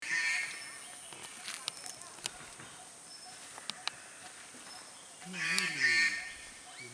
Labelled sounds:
White-bellied Treepie (Dendrocitta leucogastra)
- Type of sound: call
- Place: Parambikulam Tiger Reserve, Palakkad, Kerala, India
- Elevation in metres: 500
- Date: 2015-01-25 17:00